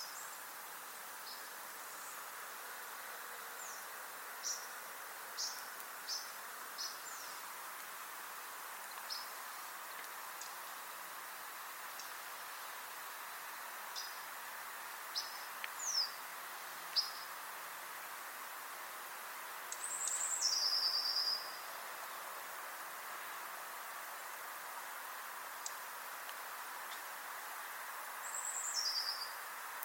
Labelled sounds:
Eurasian Blue Tit (Cyanistes caeruleus)